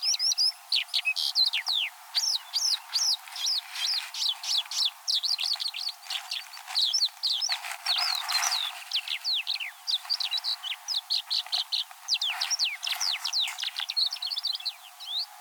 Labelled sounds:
White-winged Lark (Alauda leucoptera)
- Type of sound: song